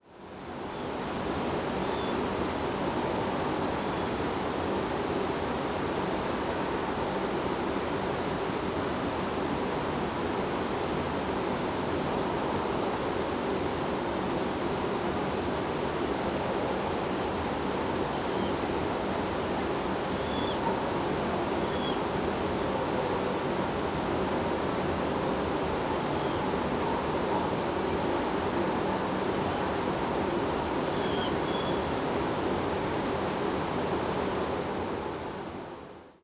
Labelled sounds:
Dunlin (Calidris alpina)
- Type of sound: nocturnal flight call
- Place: Santa Maria, Mato Santo Espírito(near Tavira), Tavira, Faro, Portugal
- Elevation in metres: 30
- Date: 2020-04-24 00:53